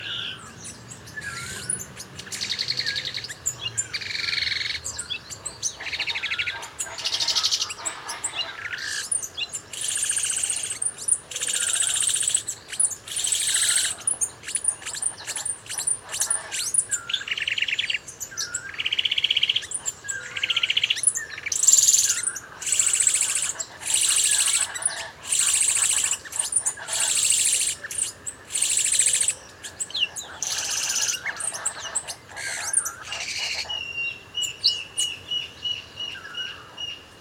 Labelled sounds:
Thick-billed Euphonia (Euphonia laniirostris)
- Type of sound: call, song
- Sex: male
- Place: Piedras, Tolima, Colombia
- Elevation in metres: 650
- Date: 2022-04-17 08:17
- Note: The beginning of the sounds (song) are missing